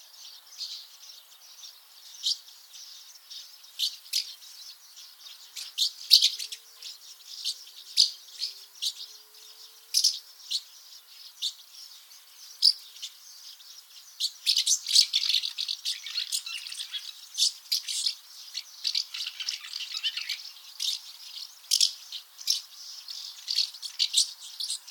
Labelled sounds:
Common House Martin (Delichon urbicum)